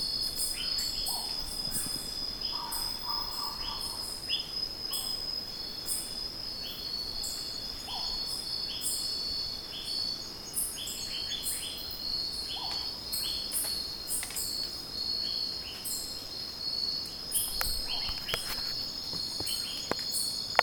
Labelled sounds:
Philippine Frogmouth (Batrachostomus septimus)
- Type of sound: call